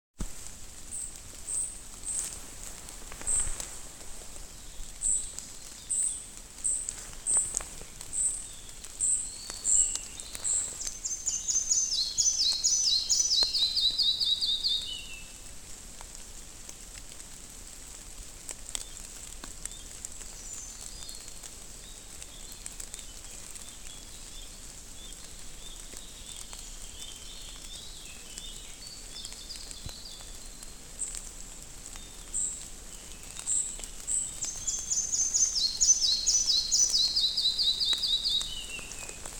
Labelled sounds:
Red-breasted Flycatcher (Ficedula parva)
- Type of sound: call, song
- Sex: male
- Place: Klinteskoven, Møn, Denmark
- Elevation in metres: 110
- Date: 2022-05-21 05:59
- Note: Male singing (same bird as XC728473), including the fine high pitched call between song phrases. Recorded in a beech forest in ligth rain (you can hear the raindrops dripping from the trees). The bird was located approx. 400 meters from another singing male Red-breasted Flycatcher (XC728474 and XC728475). Recording equiptment and software: Mobile phone Samsung Galaxy S10e (mobile phone) and RecForce II Pro